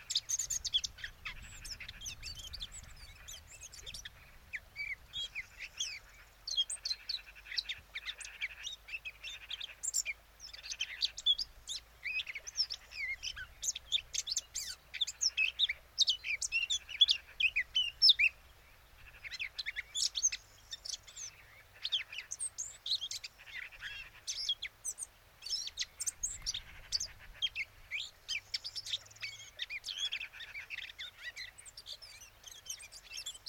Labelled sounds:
Eurasian Blackcap (Sylvia atricapilla)
- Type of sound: song